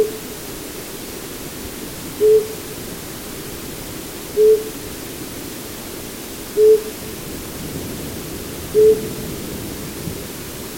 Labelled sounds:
Flammulated Owl (Psiloscops flammeolus)
- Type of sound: call